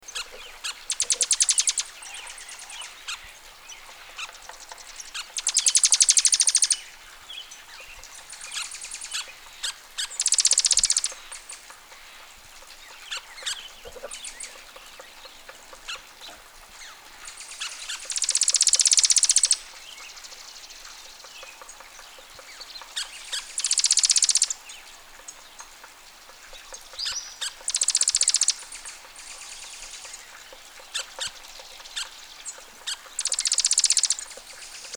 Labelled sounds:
Striped Sparrow (Oriturus superciliosus)
- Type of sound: call
- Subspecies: palliatus
- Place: Bajío Largo, Durango, Mexico
- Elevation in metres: 2300
- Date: 2015-04-13 07:58